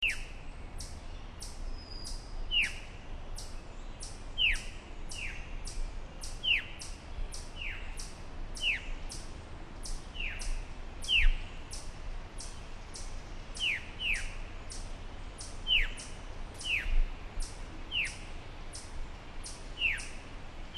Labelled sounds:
Veery (Catharus fuscescens)
- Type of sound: call
- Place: Wissahickon Creek, Philadelphia, PA, United States
- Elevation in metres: 50
- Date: 2010-06-08